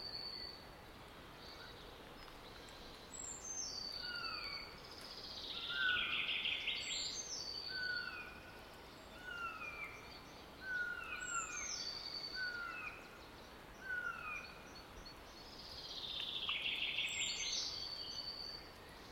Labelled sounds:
Eurasian Jay (Garrulus glandarius)
- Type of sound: call